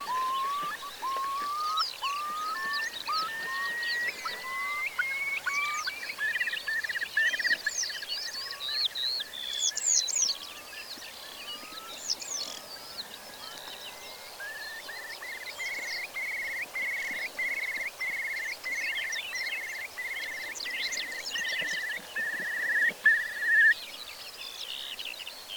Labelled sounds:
Eurasian Curlew (Numenius arquata)
- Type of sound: call
- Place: Montmartin-en-Graignes, Manche, Normandie, France
- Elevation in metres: 0
- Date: 2019-04-29 10:00